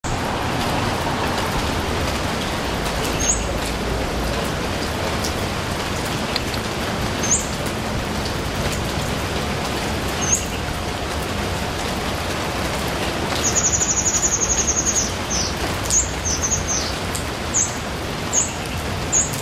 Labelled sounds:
Scarlet-backed Flowerpecker (Dicaeum cruentatum)
- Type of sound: song
- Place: Binjai Park, Singapore
- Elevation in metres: 20
- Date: 2016-10-29 13:00